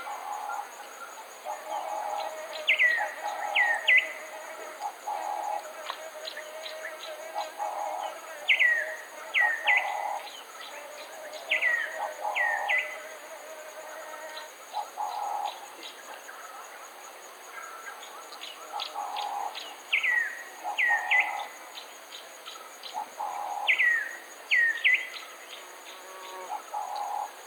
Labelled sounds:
Ring-necked Dove (Streptopelia capicola)
- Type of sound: song